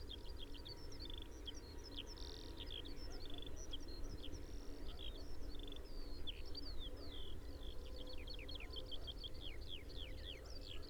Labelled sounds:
Eurasian Skylark (Alauda arvensis)
- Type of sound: song